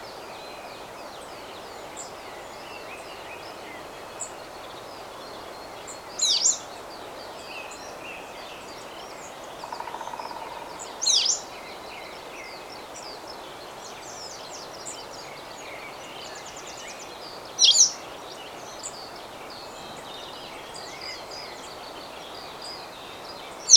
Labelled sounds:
White Wagtail (Motacilla alba)